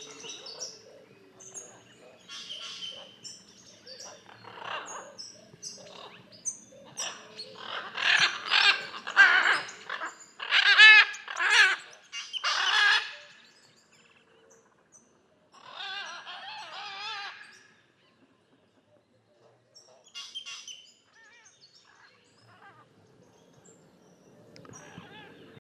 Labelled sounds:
Military Macaw (Ara militaris)
- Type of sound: call